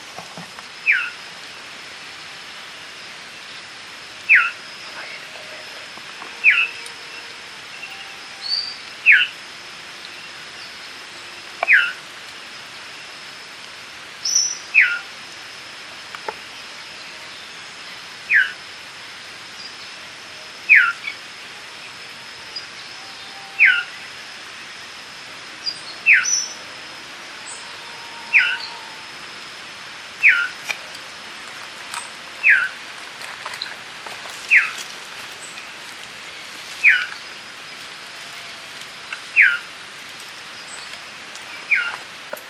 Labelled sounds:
Veery (Catharus fuscescens)
- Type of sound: song